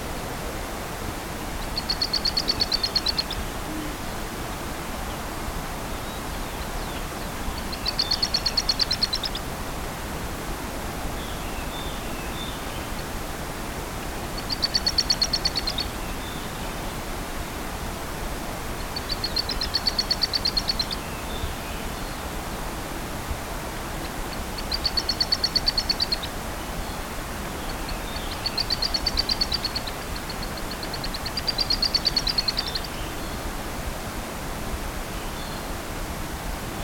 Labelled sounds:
Scale-throated Earthcreeper (Upucerthia dumetaria)
- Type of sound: song